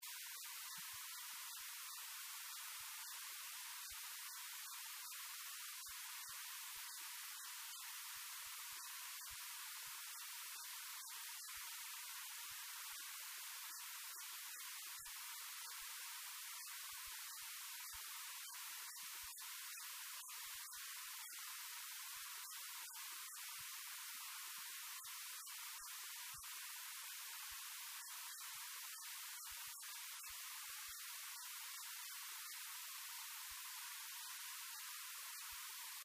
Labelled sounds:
White-backed Stilt (Himantopus melanurus)
- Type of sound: Call
- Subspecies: melanurus
- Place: Wetland Batuco, Batuco, Región Metropolitana, Chile
- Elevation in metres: 600
- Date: 2010-06-08 11:30